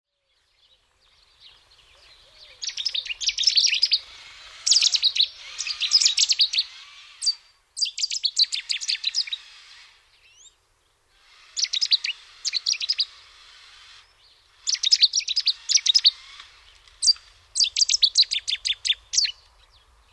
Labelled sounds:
Cetti's Warbler (Cettia cetti)
- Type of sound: song
- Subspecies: cetti
- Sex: male
- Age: adult
- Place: Rainham Marshes RPSB, Essex, England, United Kingdom
- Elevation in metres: 0
- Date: 2023-02-12 08:30
- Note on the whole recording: An agonistic song battle between two male Cetti's Warblers disputing territory. Both birds raising and flapping a single wing while singing less that one foot from each other in low bramble scrub emerging from Phragmites